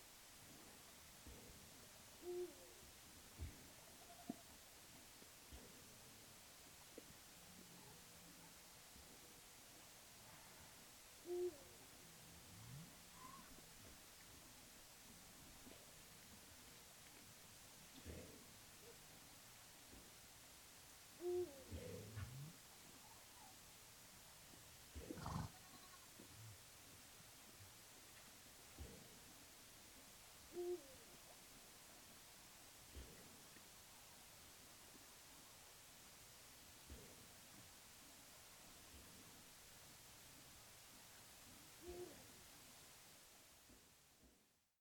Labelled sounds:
Eurasian Eagle-Owl (Bubo bubo)